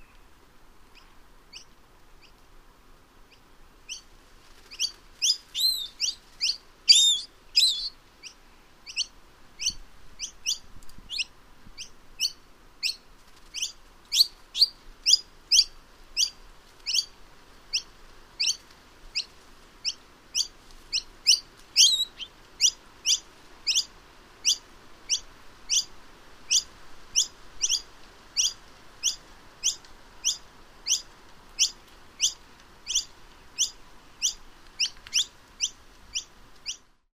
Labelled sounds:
Yellow-throated Miner (Manorina flavigula)
- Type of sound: call